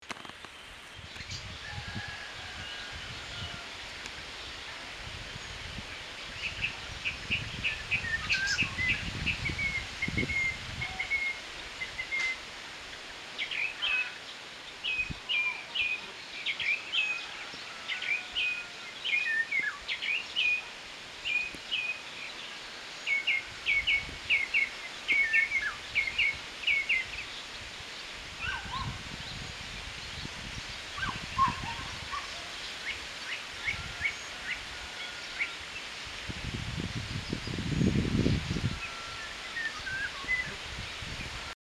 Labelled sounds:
Song Thrush (Turdus philomelos)
- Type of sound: song
- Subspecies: philomelos
- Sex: male
- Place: Toky, Pidvolochys'kyi district, Ternopil's'ka oblast, Ukraine
- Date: 2016-05-21 12:02